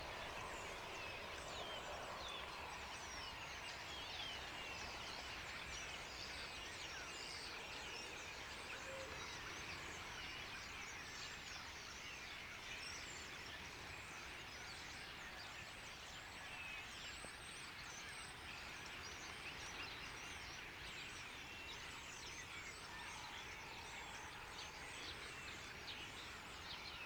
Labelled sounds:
Common Starling (Sturnus vulgaris)
- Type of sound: flight call, wing beats
- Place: Gmina Osieczna (near Wojnowice), leszczyński, Wielkopolskie, Poland
- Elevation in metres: 70
- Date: 2021-03-24 18:40